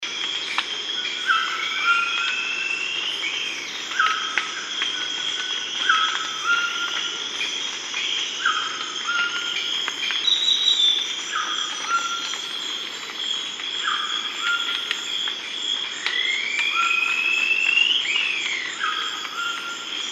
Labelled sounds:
White-crested Spadebill (Platyrinchus platyrhynchos)
- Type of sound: song
- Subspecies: amazonicus
- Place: Parque Nacional da Amazônia, Brazil
- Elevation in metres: 90
- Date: 2000-09-07 05:51